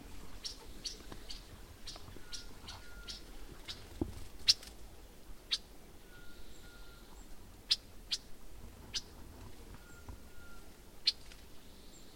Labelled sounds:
Oriole Finch (Linurgus olivaceus)
- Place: Bufumbira (near Bwanjebe), Wilaya ya Kisoro, Mkoa wa Magharibi, Uganda
- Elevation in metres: 2900
- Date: 2005-11-20 12:00
- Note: No modification. On the way to the gorge on Mt. Sabinyo, but no exact coordinates